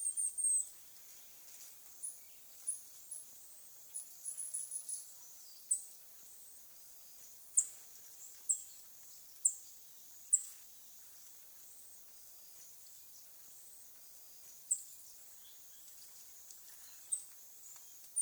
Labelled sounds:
Tufted Titmouse (Baeolophus bicolor)
- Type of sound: call